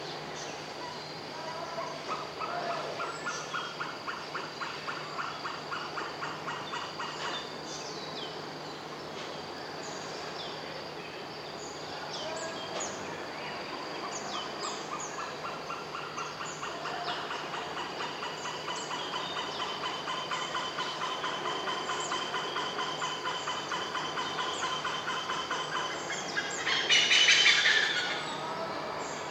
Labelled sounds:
Oriental Pied Hornbill (Anthracoceros albirostris)
- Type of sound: song
- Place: BirdLife Office, Singapore
- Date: 2019-05-08 09:32